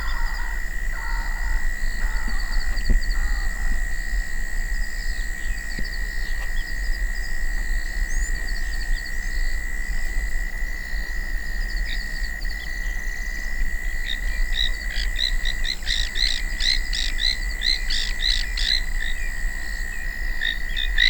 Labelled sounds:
African mole cricket (Gryllotalpa africana)
- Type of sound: calling song
- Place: Klaserie Game Reserve, South Africa
- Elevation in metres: 400
- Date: 2012-12-13 16:00